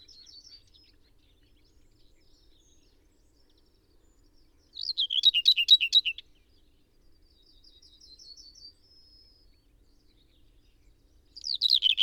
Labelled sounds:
Common Whitethroat (Curruca communis)